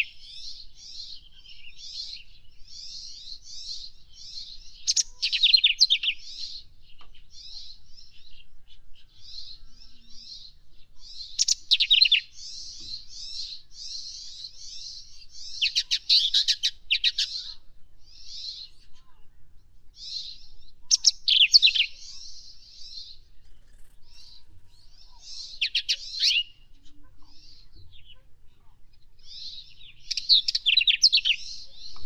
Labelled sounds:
Pied Wheatear (Oenanthe pleschanka)
- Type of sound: song